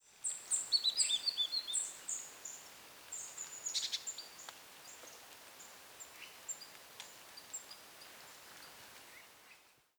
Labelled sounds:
Great Tit (Parus major)
- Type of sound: call
- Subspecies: karelini
- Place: Naharkhoran trail, Gorgan, Golestan Province, Iran
- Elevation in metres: 950
- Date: 2019-11-22 13:20